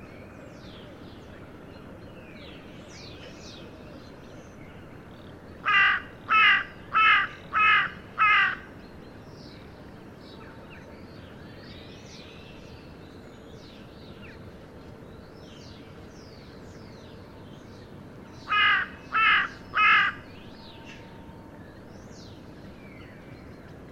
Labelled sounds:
Carrion Crow (Corvus corone)
- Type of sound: call